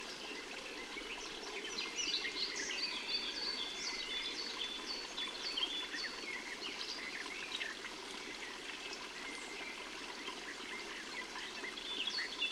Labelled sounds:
Garden Warbler (Sylvia borin)
- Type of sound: song
- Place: Ale Municipality, Västra Götalands län, Sweden
- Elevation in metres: 80
- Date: 2019-05-22 05:30
- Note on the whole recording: The song of the Garden Warbler is often characterized as "bubbling". Here it competes with a nearby stream. The weather was windy. Telinga Pro 5W with Stereo DAT mic with windscreen, some gentle noise reduction